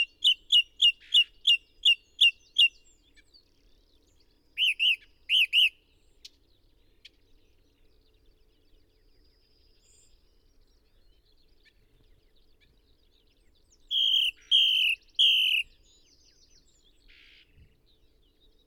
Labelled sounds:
Song Thrush (Turdus philomelos)
- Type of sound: song